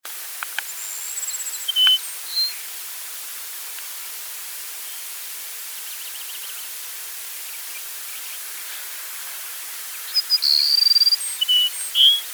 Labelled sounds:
Cassin's Sparrow (Peucaea cassinii)
- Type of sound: song
- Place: San Pedro River National Conservation Area (San Pedro House), Cochise County, Arizona, United States
- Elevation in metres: 1200
- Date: 1990-07-10
- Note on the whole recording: Natural song from a bird in desert grassland near San Pedro River